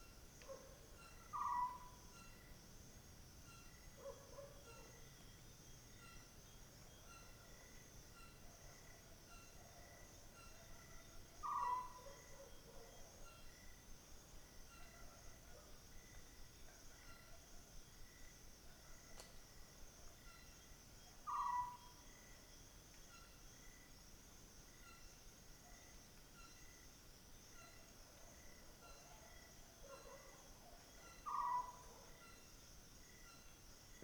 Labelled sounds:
African Scops Owl (Otus senegalensis)
- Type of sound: song